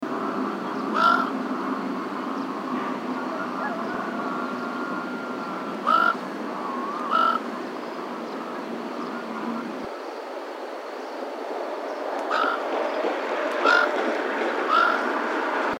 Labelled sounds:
Collared Crow (Corvus torquatus)
- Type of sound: call
- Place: Guangyuan, Sichuan [approx location], China
- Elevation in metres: 650
- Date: 2013-06-07 12:00
- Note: The location is approx